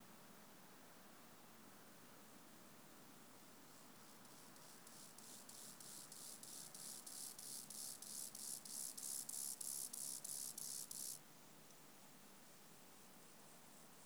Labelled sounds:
Chorthippus mollis
- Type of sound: calling song
- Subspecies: ignifer
- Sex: male
- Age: adult
- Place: Graubünden, Puschlav, südlich Bernina Pass, Switzerland
- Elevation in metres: 1700
- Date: 1990-09-22
- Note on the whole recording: Filename: 0394.wav; light: sunshine; tape: UX-Pro60; tape no.: SO8/90:301-356